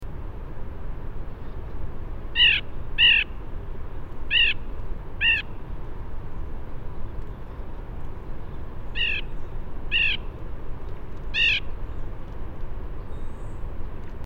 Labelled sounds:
White-breasted Nuthatch (Sitta carolinensis)
- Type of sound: call
- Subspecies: aculeata
- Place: Hidden Falls Reg Park, Placer County, California, United States
- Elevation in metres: 420
- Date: 2014-12-18 09:47
- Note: Typical 'modulated quank' of this subspecies (see Pandolfino & Pieplow 2015. West. Birds 46:276 for terminology)